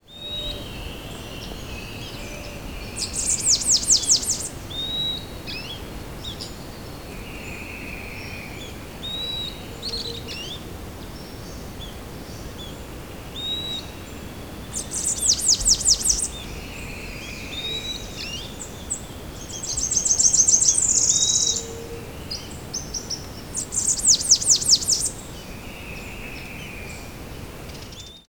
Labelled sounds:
Bananaquit (Coereba flaveola)
- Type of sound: song
- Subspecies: chloropyga
- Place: Floresta Estadual Edmundo Navarro de Andrade (FEENA), Rio Claro, São Paulo, Brazil
- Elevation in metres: 650
- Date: 2019-08-07 10:10